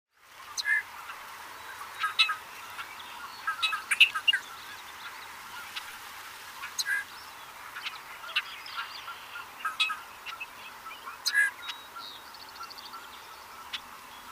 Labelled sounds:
Bobolink (Dolichonyx oryzivorus)
- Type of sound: call, song
- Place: Horicon Marsh, Dodge Co, Wisconsin, United States
- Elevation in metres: 260
- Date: 2011-05-18 12:46